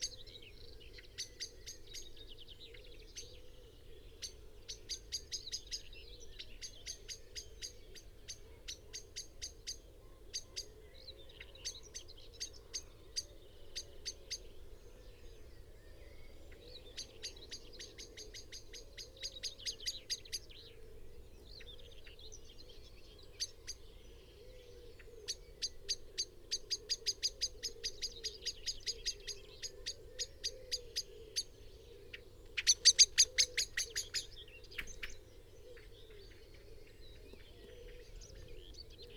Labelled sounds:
Common Blackbird (Turdus merula)